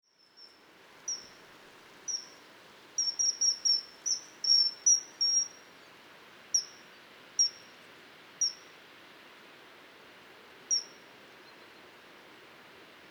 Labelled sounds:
Common Kingfisher (Alcedo atthis)
- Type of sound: call, song
- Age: adult
- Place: Västra Götalands län, Sweden
- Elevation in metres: 90
- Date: 2019-04-16 08:39